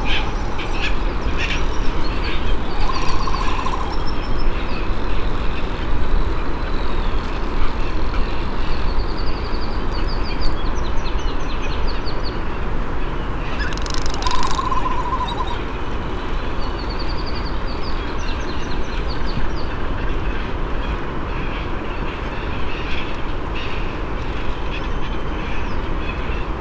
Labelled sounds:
Great Frigatebird (Fregata minor)